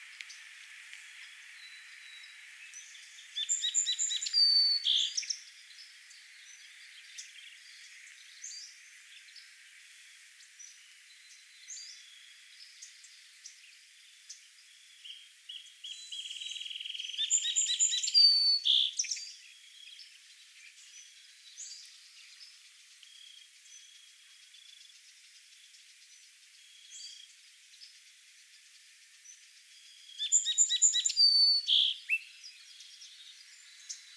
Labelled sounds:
Song Sparrow (Melospiza melodia)
- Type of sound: song
- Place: Parque Ecológico Cañon de Doña Petra, Ensenada, Baja California, Mexico
- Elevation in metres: 50
- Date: 2016-03-26 08:00
- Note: Normalized and High Pass Filter (2Khz 36dB) with Audacity